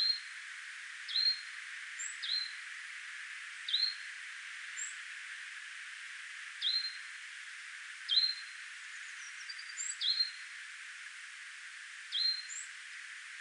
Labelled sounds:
Coal Tit (Periparus ater)
- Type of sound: call